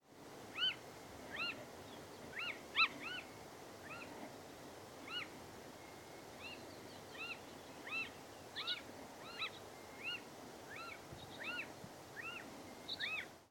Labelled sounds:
Long-tailed Jaeger (Stercorarius longicaudus)
- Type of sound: call
- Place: Björkfjället, Ammarnäs, Västerbottens län, Sweden
- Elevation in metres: 850
- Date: 2020-06-23 06:00